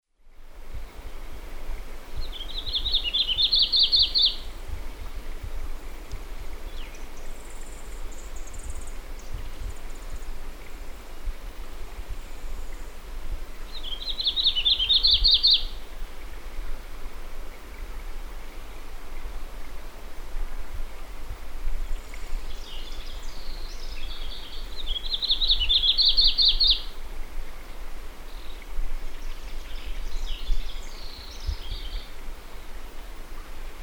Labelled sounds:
Painted Whitestart (Myioborus pictus)
- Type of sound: song
- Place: Pioneer Pass vicinity, Pinal Mtns, Gila County, Arizona, United States
- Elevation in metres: 1700
- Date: 2020-06-14 07:33